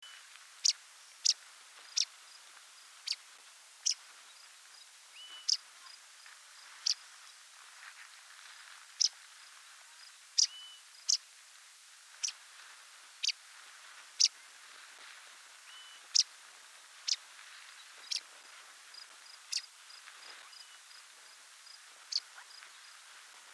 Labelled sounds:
African Pipit (Anthus cinnamomeus)
- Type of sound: flight call
- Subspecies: rufuloides
- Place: Benfontijn Gamereserve, Lejweleputswa, Free State, South Africa
- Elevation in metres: 1200
- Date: 2013-01-17